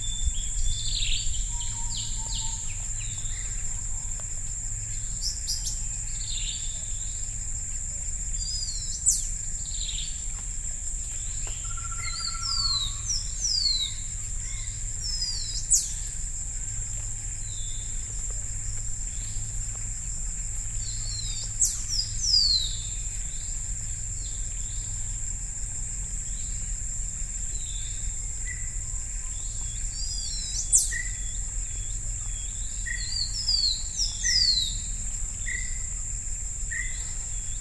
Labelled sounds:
Green Iora (Aegithina viridissima)
- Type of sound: song